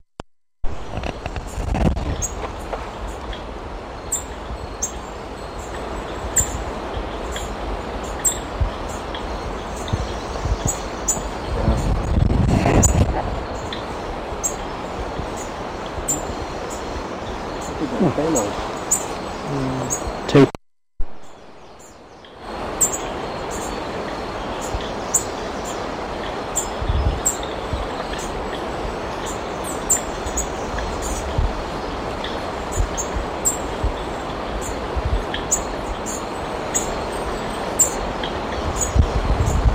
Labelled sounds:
Slaty Tanager (Creurgops dentatus)
- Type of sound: call
- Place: Rocotal, Manu Road, Cusco, Peru
- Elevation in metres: 1900
- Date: 2007-11-25
- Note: Female (with juvenile)